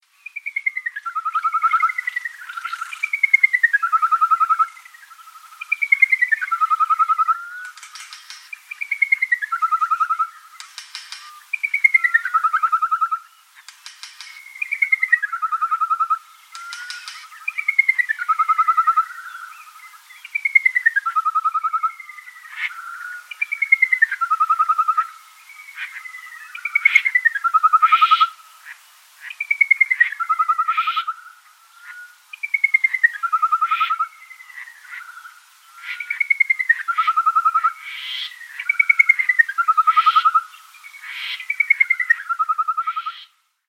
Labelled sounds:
Olive Bushshrike (Chlorophoneus olivaceus)
- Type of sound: alarm call, call, song
- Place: Waters Meeting Nature Reserve, Bathurst, Eastern Cape, South Africa
- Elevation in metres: 10
- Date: 2017-10-13 07:31
- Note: Two birds interacting and a third calling in the background